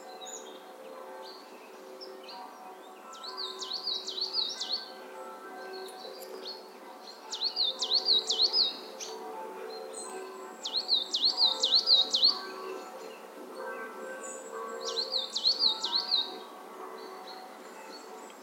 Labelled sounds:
Coal Tit (Periparus ater)
- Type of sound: song